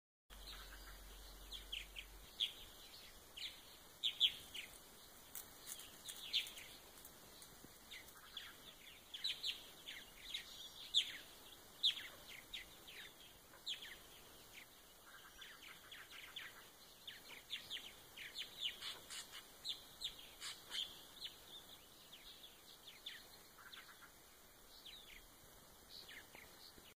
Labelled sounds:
Purple Martin (Progne subis)
- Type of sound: call
- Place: Silver City, Grant County, New Mexico, United States
- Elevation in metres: 1800
- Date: 2015-07-18 08:00
- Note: Purple Martins calling in flight while foraging over the lake